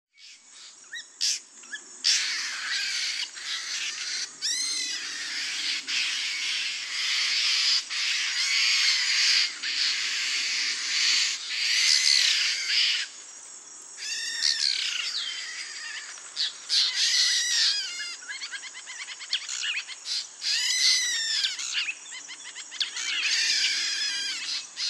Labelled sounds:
Miombo Blue-eared Starling (Lamprotornis elisabeth)
- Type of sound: call
- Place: Lukusuzi NP, Eastern province, Zambia
- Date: 2017-12-07 16:30
- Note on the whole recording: Calls of adults with young